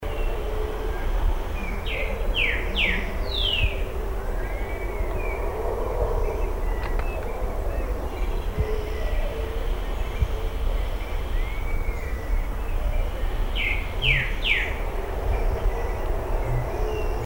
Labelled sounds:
Streaked Saltator (Saltator striatipectus)
- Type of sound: song
- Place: Reserva Los Besotes_Vereda Los Besotes (Cerro Los Besotes), municipio Valledupar, Cesar, Colombia
- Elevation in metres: 370
- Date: 2001-05-27 07:00